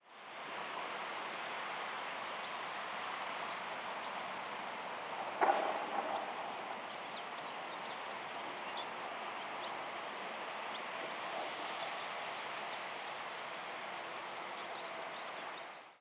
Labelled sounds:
Common Reed Bunting (Emberiza schoeniclus)
- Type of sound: flight call
- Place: De Gennes (near Albi), Tarn, Occitanie, France
- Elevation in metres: 180
- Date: 2020-02-05 13:30
- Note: Flushed. High-pass filtered (1000Hz, 6dB)